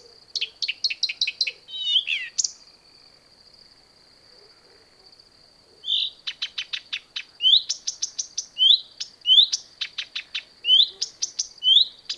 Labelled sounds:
Blyth's Reed Warbler (Acrocephalus dumetorum)
- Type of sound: song